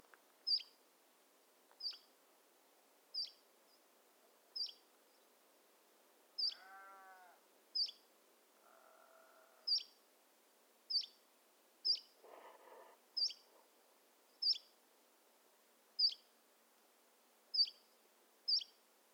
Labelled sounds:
Canary Islands Chiffchaff (Phylloscopus canariensis)
- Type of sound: call
- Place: Isla de la Palma (near Tijarafe), Santa Cruz de Tenerife, Canary Islands, Spain
- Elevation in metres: 1000
- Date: 2013-02-19 18:00